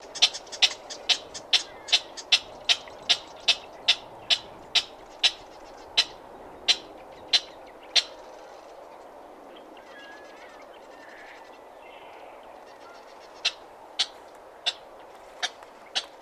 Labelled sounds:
Ridgway's Rail (Rallus obsoletus)
- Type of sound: call
- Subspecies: yumanensis
- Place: Salton Sea, CA, United States
- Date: 2007-02-14 08:15
- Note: ID certainty 70%. (Archiv. tape 500 side A track 48 seq. A)